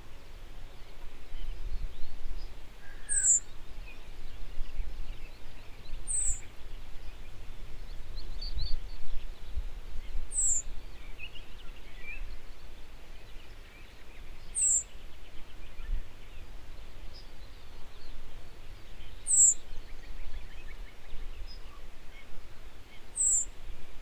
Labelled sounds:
Yellowhammer (Emberiza citrinella)
- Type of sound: begging call